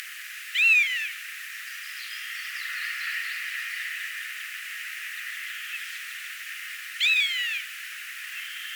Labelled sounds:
Siberian Jay (Perisoreus infaustus)
- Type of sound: call
- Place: Baikal Ringing Station, Tankhoy, Irkutsk, Russian Federation
- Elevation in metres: 440
- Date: 2018-06-09 08:57